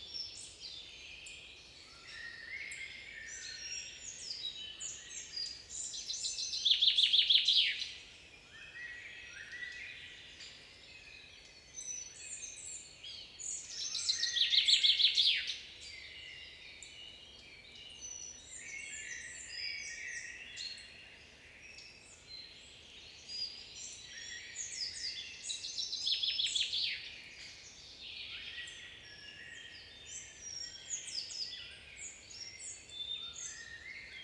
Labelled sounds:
Common Chaffinch (Fringilla coelebs)
- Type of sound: song